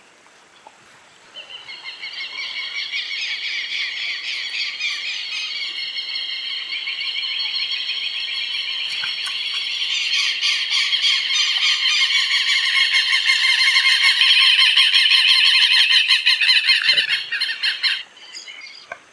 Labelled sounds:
Southern Lapwing (Vanellus chilensis)
- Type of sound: song
- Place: Firminópolis, Goiás, Brazil
- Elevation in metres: 600
- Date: 2022-03-18 8:09